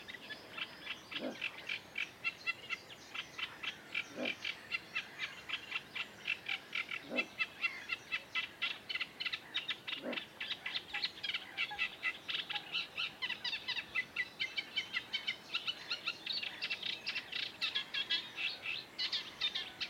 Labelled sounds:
Eurasian Reed Warbler (Acrocephalus scirpaceus)
- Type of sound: song
- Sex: male
- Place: Hensies, Hainaut, Wallonie, Belgium
- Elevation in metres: 20
- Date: 2021-06-16 11:00
- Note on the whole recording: ME66 + Mixpre 3, +12dB